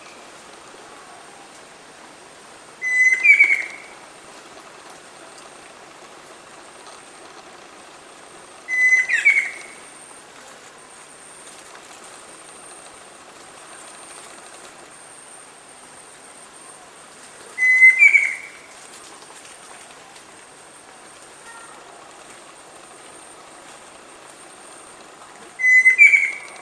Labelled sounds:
Hook-billed Kingfisher (Melidora macrorrhina)
- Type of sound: song